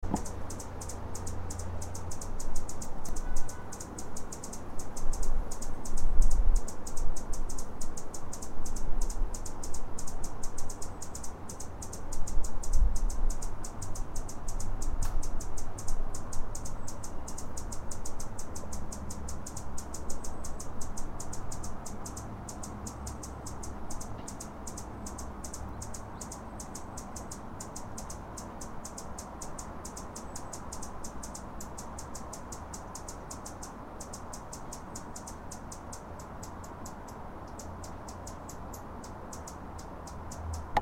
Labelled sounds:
Anna's Hummingbird (Calypte anna)
- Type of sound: call
- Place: Salem, Polk, Oregon, United States
- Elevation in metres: 50
- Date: 2013-10-31 16:00